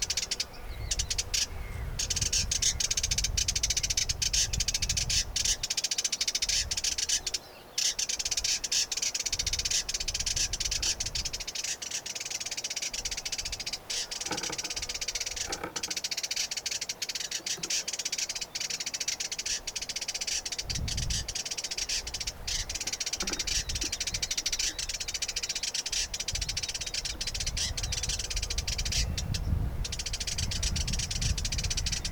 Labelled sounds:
Sardinian Warbler (Curruca melanocephala)
- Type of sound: call